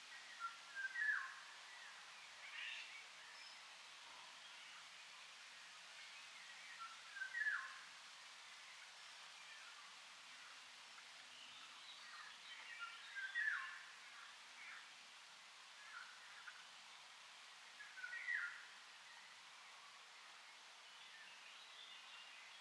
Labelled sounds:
Eurasian Golden Oriole (Oriolus oriolus)
- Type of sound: song